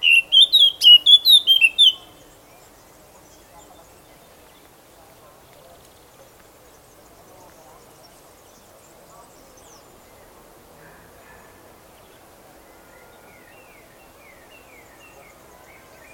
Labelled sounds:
Eurasian Blackcap (Sylvia atricapilla)
- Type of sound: song